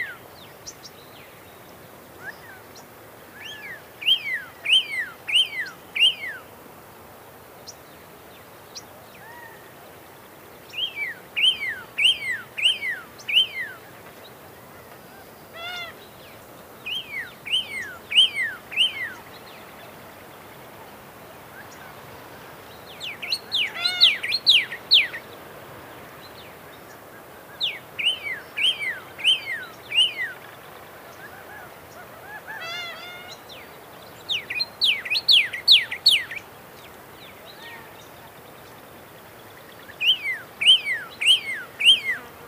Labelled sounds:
Pyrrhuloxia (Cardinalis sinuatus)
- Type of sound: song